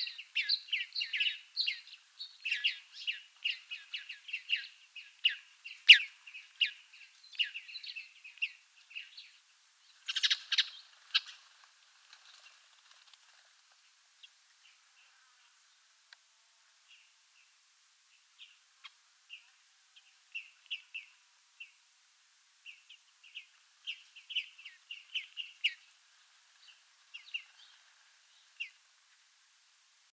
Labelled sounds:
Western Bluebird (Sialia mexicana)